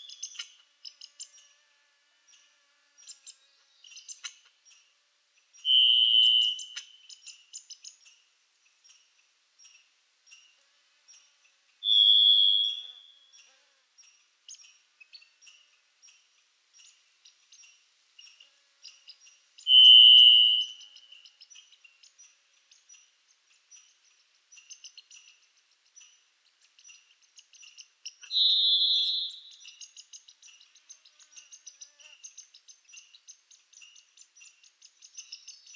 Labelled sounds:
Varied Thrush (Ixoreus naevius)
- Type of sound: song